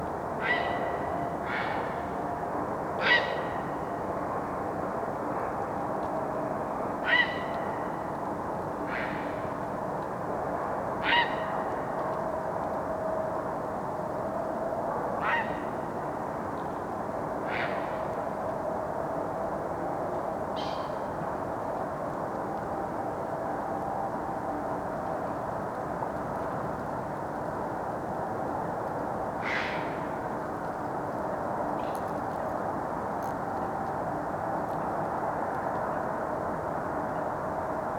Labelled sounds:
Grey Heron (Ardea cinerea)
- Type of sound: flight call, nocturnal flight call
- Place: Saclay, Essonne, Île-de-France, France
- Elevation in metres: 150
- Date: 2018-04-06 01:00